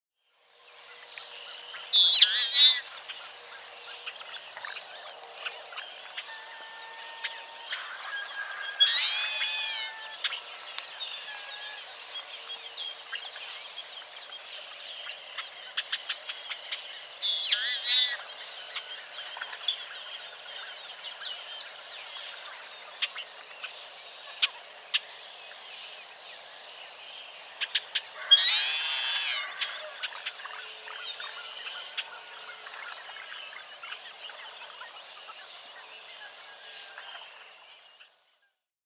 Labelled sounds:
Yellow-winged Blackbird (Agelasticus thilius)
- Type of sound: call
- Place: Laguna de Santa Elena, Quillón, Chile
- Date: 2018-12-06 06:30